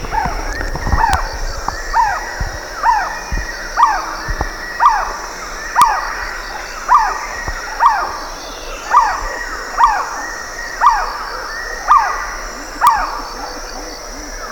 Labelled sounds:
Glittering Kingfisher (Caridonax fulgidus)
- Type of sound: song
- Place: Flores, Raren, Indonesia
- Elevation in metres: 450
- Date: 1997-08-09